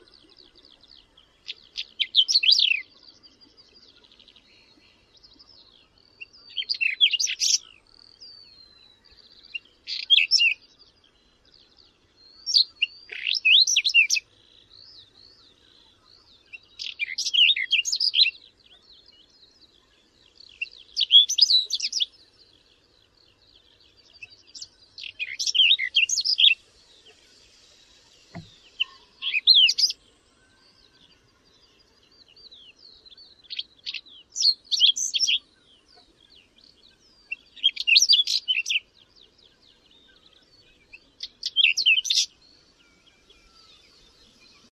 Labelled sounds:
Whinchat (Saxicola rubetra)
- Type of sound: song